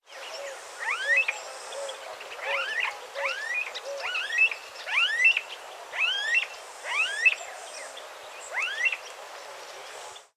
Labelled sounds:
Smooth-billed Ani (Crotophaga ani)
- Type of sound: call
- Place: Morro de Calzada, San Martín, Peru
- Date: 2008-01-01 12:00
- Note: ID certainty 100%. (Archiv. tape 524 side A track 134 seq. A)